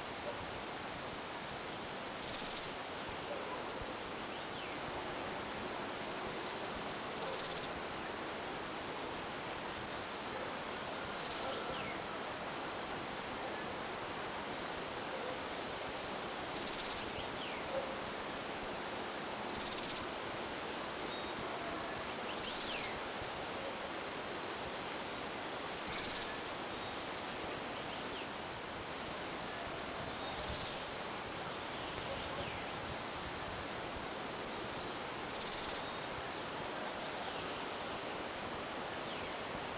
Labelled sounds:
Rufous-faced Warbler (Abroscopus albogularis)
- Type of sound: song